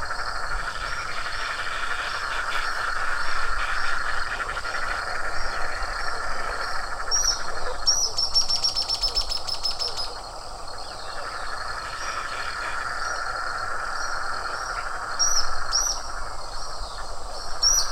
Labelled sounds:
Greater Ani (Crotophaga major)
- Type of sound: call